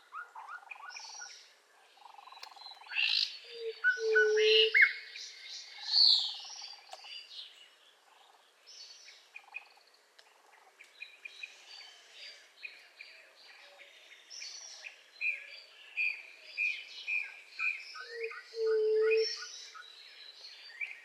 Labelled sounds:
Sinaloa Wren (Thryophilus sinaloa)